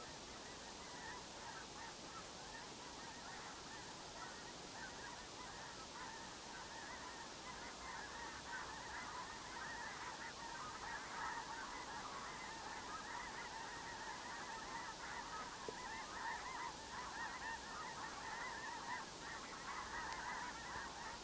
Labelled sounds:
Snow Goose (Anser caerulescens)
- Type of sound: call